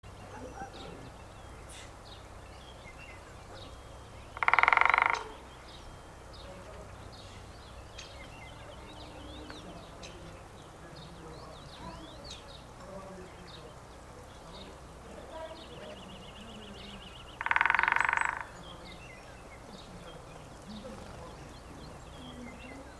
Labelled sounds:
Syrian Woodpecker (Dendrocopos syriacus)
- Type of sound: call, drumming
- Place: Lerik, Ardabil Province, Azerbaijan
- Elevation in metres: 2200
- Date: 2019-04-08 07:00